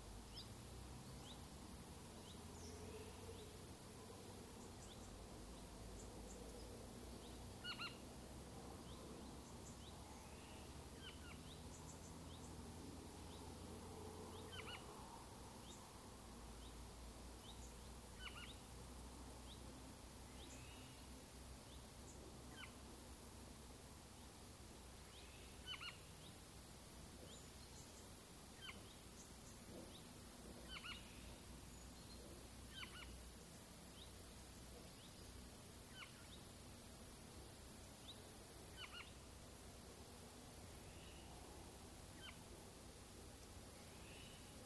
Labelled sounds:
Eurasian Golden Oriole (Oriolus oriolus)
- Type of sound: call